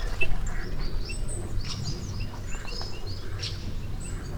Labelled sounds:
Eurasian Bullfinch (Pyrrhula pyrrhula)
- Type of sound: call
- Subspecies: europaea
- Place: Sachsendorf, Sachsen, Germany
- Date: 2017-08-13